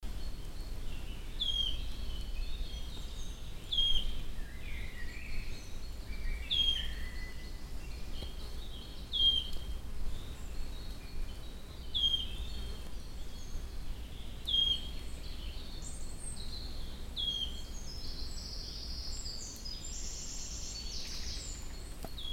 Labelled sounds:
Wood Warbler (Phylloscopus sibilatrix)
- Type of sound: call
- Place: Rudava, Teplica, Slovakia
- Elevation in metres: 178
- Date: 2012-06-19 10:41